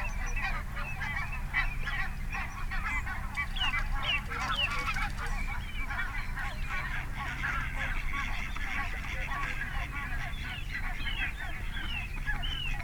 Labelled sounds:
Song Thrush (Turdus philomelos)
- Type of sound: song